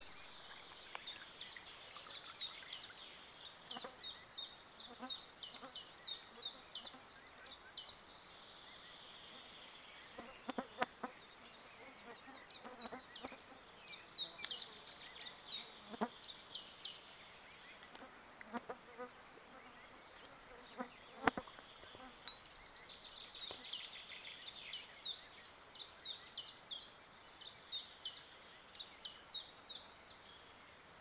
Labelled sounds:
Common Chiffchaff (Phylloscopus collybita)
- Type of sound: song
- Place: Poretskiy rayon, Chuvashia, Russian Federation
- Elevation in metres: 80
- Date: 2013-06-11 08:30